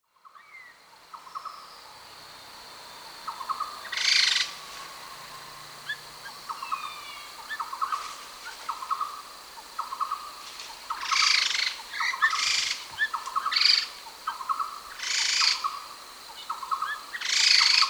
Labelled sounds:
White-cheeked Laughingthrush (Pterorhinus vassali)
- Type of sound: call
- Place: Deo Nui San, Vietnam
- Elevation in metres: 1300